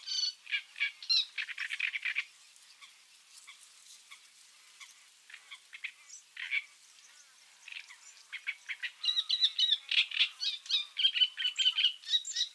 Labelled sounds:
Great Reed Warbler (Acrocephalus arundinaceus)
- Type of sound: song